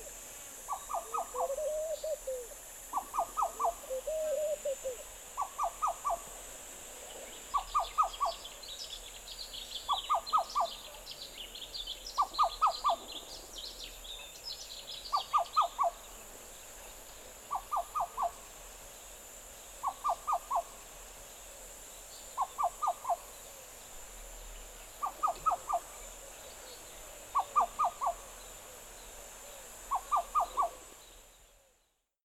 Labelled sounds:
Madagascar Cuckoo (Cuculus rochii)
- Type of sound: song